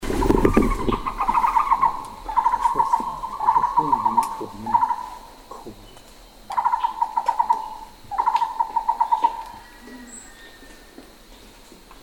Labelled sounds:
Chinese Barbet (Psilopogon faber)
- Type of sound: song
- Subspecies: faber
- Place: Jianfengling, Hainan Sheng, China
- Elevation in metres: 900
- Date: 2022-01-12 10:00